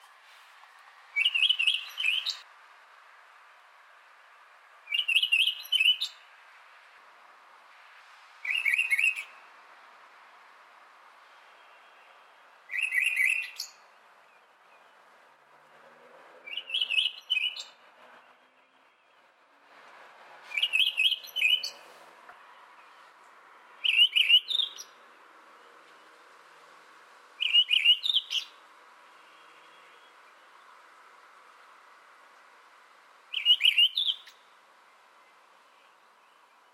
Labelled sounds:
Olive Thrush (Turdus olivaceus)
- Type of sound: call
- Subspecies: olivaceus
- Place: Cape Town, Cape Town, Western Cape, South Africa
- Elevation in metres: 30
- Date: 2019-04-07 06:00
- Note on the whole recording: Thrush heard calling in the dawn chorus from a tree on the pavement in a suburb in autumn